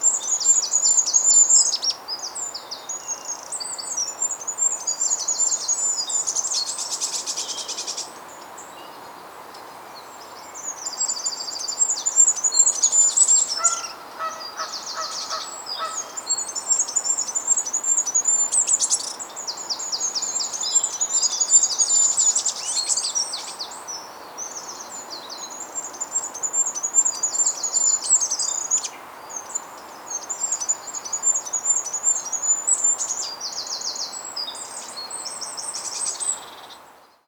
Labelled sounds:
Goldcrest (Regulus regulus)